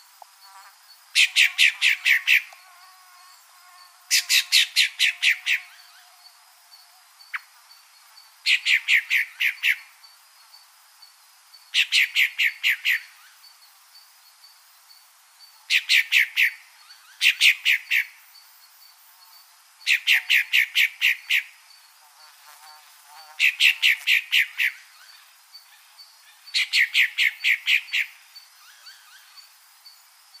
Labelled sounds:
Pale-breasted Thrush (Turdus leucomelas)
- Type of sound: call
- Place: Reserva Ecológica de Guapi Açu (REGUA), RJ, Brazil
- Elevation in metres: 30
- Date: 2015-11-26 18:00
- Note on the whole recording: same bird as XC292417